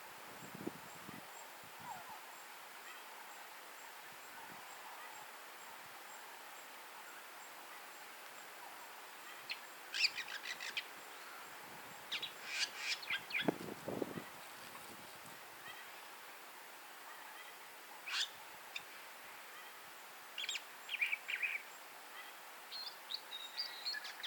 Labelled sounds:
Mocking Cliff Chat (Thamnolaea cinnamomeiventris)